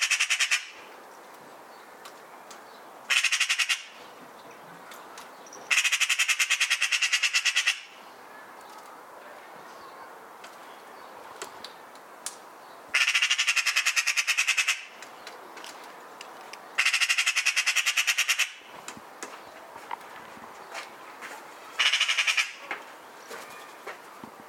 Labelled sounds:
Eurasian Magpie (Pica pica)
- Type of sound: alarm call